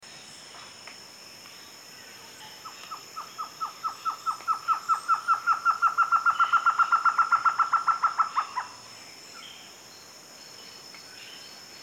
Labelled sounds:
Baird's Trogon (Trogon bairdii)
- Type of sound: song
- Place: La Gamba, Puntarenas, Costa Rica
- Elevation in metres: 80
- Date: 2019-02-11